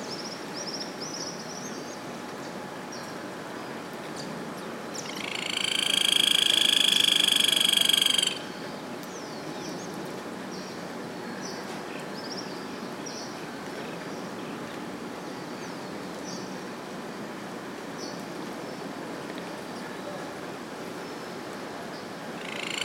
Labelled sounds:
Golden-olive Woodpecker (Colaptes rubiginosus)
- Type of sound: song